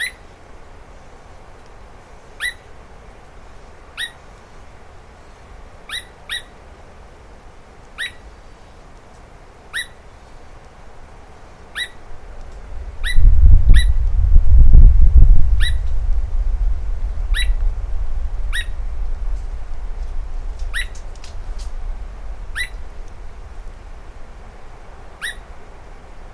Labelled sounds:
Blackish Tapaculo (Scytalopus latrans)
- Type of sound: call